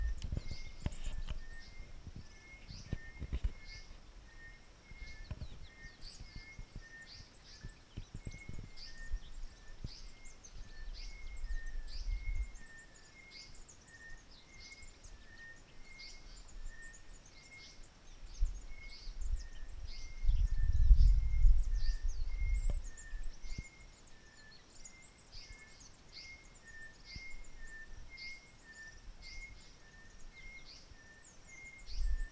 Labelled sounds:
Red-capped Robin-Chat (Cossypha natalensis)
- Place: Knysna Local Municipality (near Pezula Private Estate), South Cape DC, Western Cape, South Africa
- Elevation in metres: 100
- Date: 2020-12-09 18:30